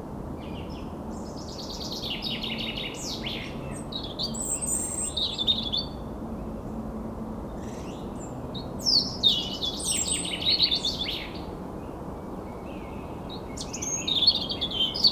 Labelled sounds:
European Robin (Erithacus rubecula)
- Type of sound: song